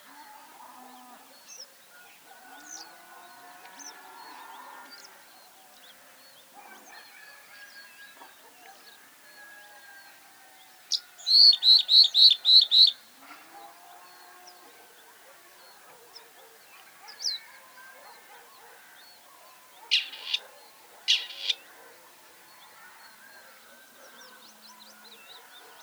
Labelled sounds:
Bluethroat (Luscinia svecica)
- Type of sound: song